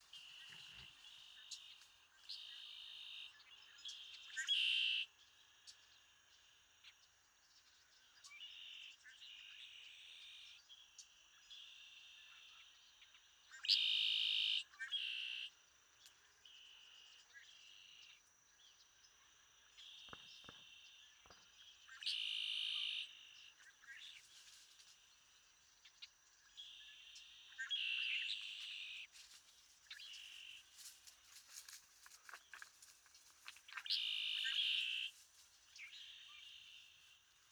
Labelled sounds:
Red-winged Blackbird (Agelaius phoeniceus)
- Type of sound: song
- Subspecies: nelsoni
- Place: San Lorenzo Cacaotepec, San Lorenzo Cacaotepec, Oaxaca, Mexico
- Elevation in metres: 1600
- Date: 2021-04-19 07:30